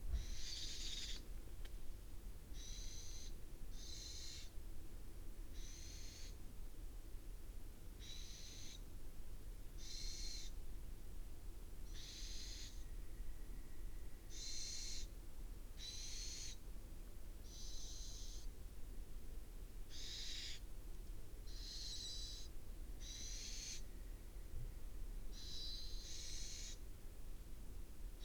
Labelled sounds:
Little Owl (Athene noctua)
- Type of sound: call